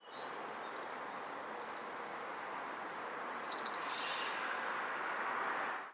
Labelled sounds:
European Serin (Serinus serinus)
- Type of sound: call, flight call
- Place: Montpellier, Hérault, Languedoc-Roussillon, France
- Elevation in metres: 50
- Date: 2020-04-12 08:30